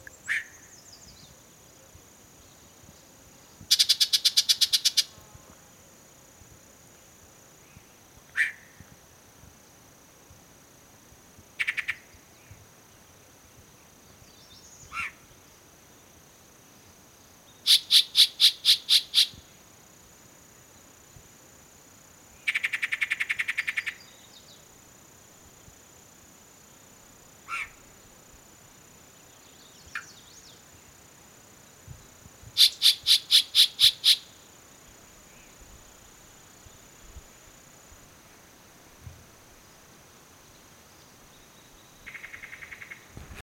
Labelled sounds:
Yellow-breasted Chat (Icteria virens)
- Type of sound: song